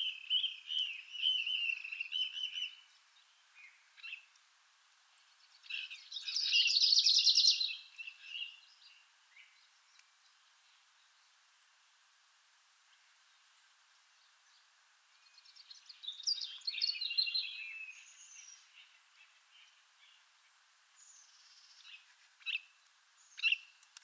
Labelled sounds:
Dusky-capped Flycatcher (Myiarchus tuberculifer)